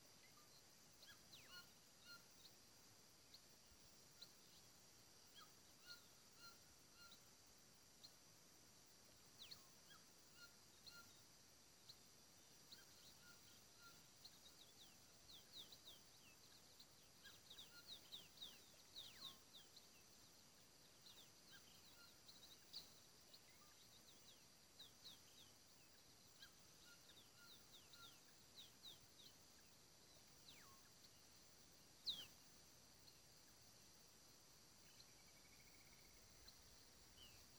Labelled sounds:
White-throated Toucan (Ramphastos tucanus)
- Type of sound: song